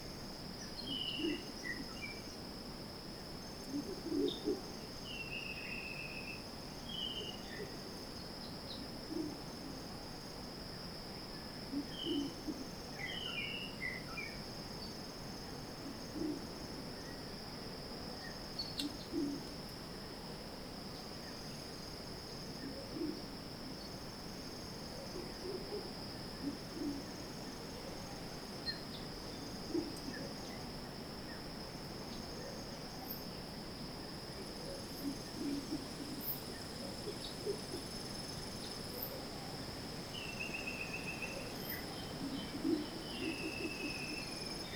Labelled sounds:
Vanuatu Imperial Pigeon (Ducula bakeri)
- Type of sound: call
- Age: adult
- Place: Espiritu Santo (near Nokowula), Sanma Province, Vanuatu
- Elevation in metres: 1300
- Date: 2021-08-21 15:43
- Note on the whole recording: Several birds calling